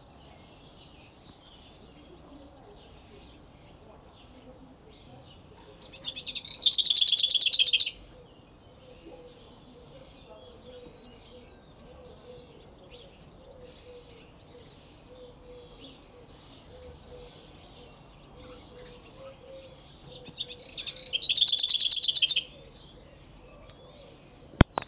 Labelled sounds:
Lesser Whitethroat (Curruca curruca)
- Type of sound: song